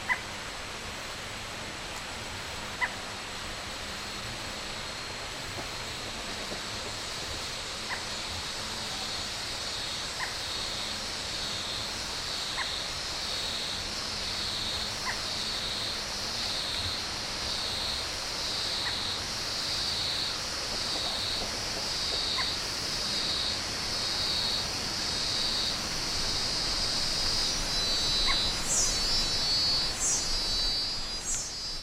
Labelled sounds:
Pompadour Cotinga (Xipholena punicea)